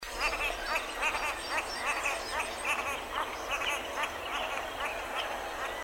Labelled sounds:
Cotton Pygmy Goose (Nettapus coromandelianus)
- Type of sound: flight call
- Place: Ambulor Lake, South Goa, Goa, India
- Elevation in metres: 10
- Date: 2016-02-15 04:30